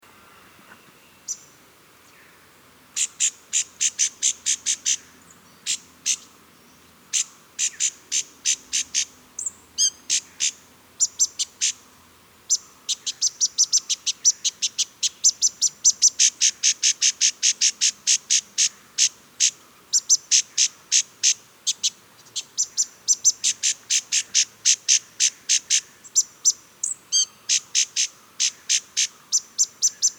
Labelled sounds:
Brown Thornbill (Acanthiza pusilla)
- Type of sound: call
- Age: adult
- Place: Sheffield, Kentish Council, Tasmania, Australia
- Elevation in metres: 340
- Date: 2020-06-24 09:00
- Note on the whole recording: In response to a scrubtit recording